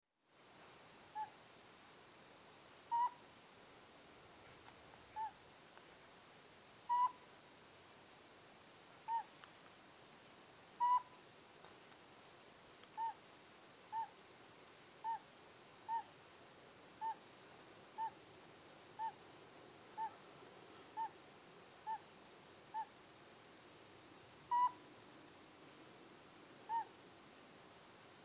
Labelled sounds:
Cyprus Scops Owl (Otus cyprius)
- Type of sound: song
- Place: Lefkoşa, Cyprus
- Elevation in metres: 370
- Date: 2016-01-23 01:00